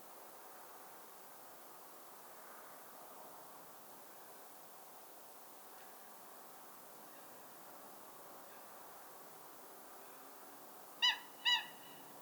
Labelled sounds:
Eurasian Coot (Fulica atra)